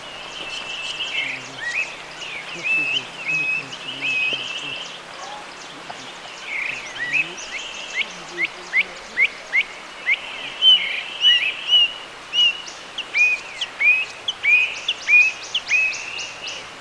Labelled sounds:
Kessler's Thrush (Turdus kessleri)
- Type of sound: song
- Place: Baxi Forest, Sichuan Sheng, China
- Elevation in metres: 3000
- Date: 2015-06-01 11:00